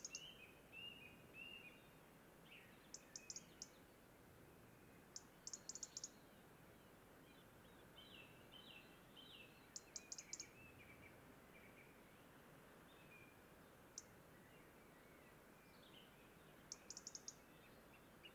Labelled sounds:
European Robin (Erithacus rubecula)
- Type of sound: call